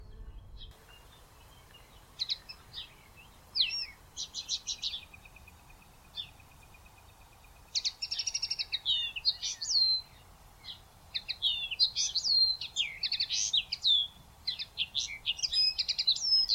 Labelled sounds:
Common Linnet (Linaria cannabina)
- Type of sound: song
- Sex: male
- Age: adult
- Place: Handschuhsheimer Feld, (near Heidelberg), Baden-Württemberg, Germany
- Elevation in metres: 110
- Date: 2023-04-27 09:09